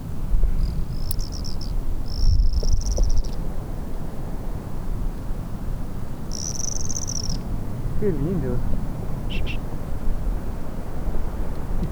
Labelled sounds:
White-tipped Swift (Aeronautes montivagus)
- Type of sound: song
- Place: San Antonio (near Perucho), Metropolitan District of Quito, Pichincha, Ecuador
- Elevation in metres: 1900
- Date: 2023-07-23 06:30